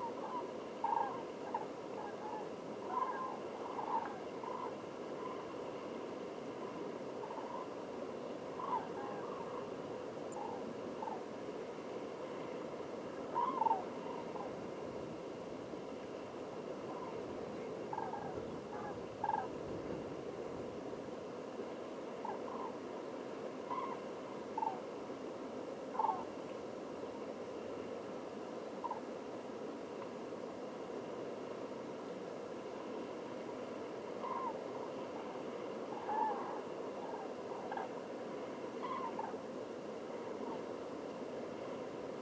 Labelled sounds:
Common Crane (Grus grus)
- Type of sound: nocturnal flight call